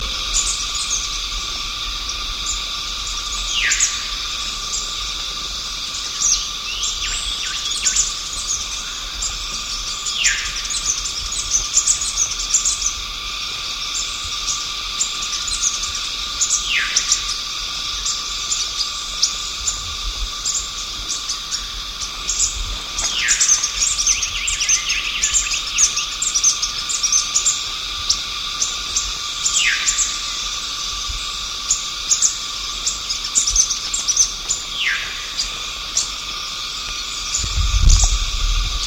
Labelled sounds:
Black Sunbird (Leptocoma aspasia)
- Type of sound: call
- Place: Buru; Barat Mada area, Indonesia
- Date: 1998-12-25